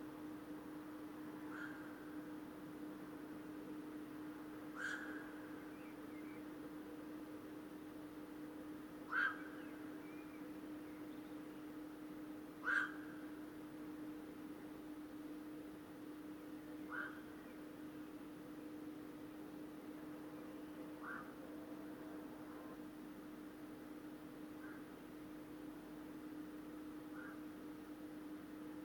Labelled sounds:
Black-crowned Night Heron (Nycticorax nycticorax)
- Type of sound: nocturnal flight call
- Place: Plaça Vila VNG - Catalunya, Spain
- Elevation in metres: 20
- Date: 2020-04-03 05:03